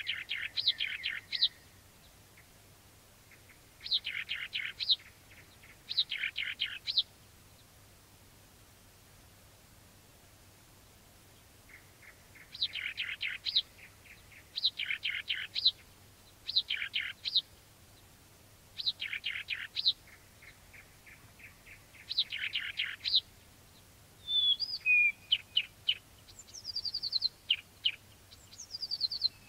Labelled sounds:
Blyth's Reed Warbler (Acrocephalus dumetorum)